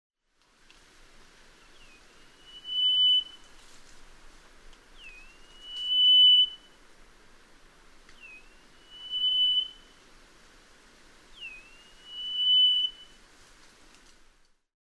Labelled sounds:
Crossley's Vanga (Mystacornis crossleyi)
- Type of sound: song
- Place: Bemanevika, Mahajanga, Madagascar
- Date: 2012-10-07 08:00